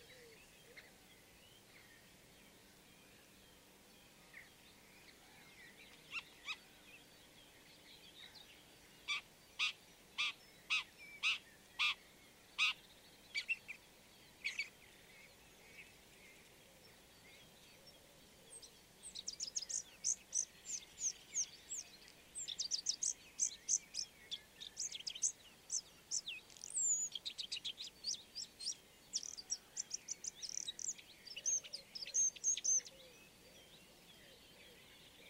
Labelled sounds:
Red-backed Shrike (Lanius collurio)